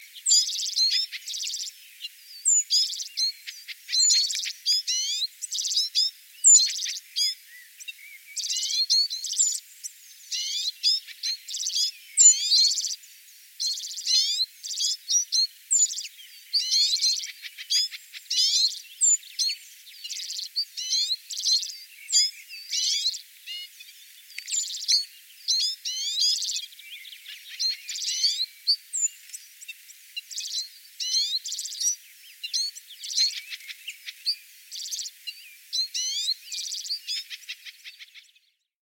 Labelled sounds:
Lesser Redpoll (Acanthis cabaret)
- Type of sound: call
- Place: Habkern, Interlaken, Bern, Switzerland
- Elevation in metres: 1700
- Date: 2015-05-18 10:30